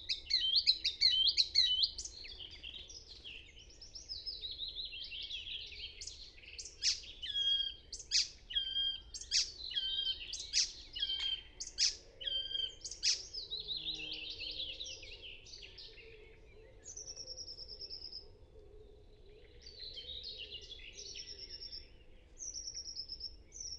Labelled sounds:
Icterine Warbler (Hippolais icterina)